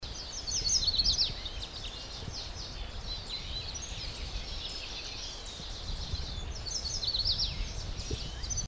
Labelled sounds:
American Yellow Warbler (Setophaga aestiva)
- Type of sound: song
- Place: Meling Ranch, Sierra San Pedro Martir, Baja California, Mexico
- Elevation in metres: 600
- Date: 2008-05-08